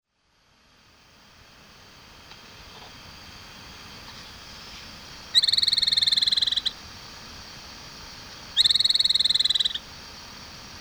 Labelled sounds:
Merida Tapaculo (Scytalopus meridanus)
- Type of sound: song
- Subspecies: fuscicauda
- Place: PN Sierra Nevada (Loma redonda-La Aguada), Merida, Venezuela
- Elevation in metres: 3445
- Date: 2000-02-18 13:40